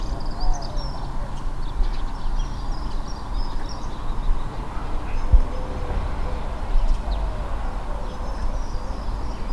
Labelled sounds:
Eurasian Collared Dove (Streptopelia decaocto)
- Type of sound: song
- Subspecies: decaocto
- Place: Puilboreau, La Rochelle, Charente-Maritime, Nouvelle-Aquitaine, France
- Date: 2016-03-26 07:35
- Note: Strange song